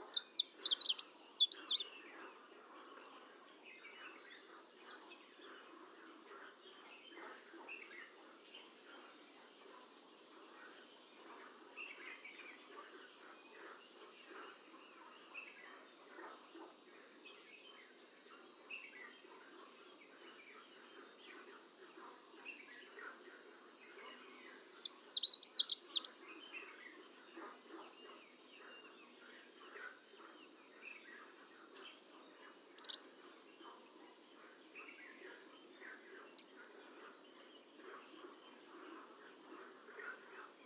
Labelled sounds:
Two-barred Warbler (Phylloscopus plumbeitarsus)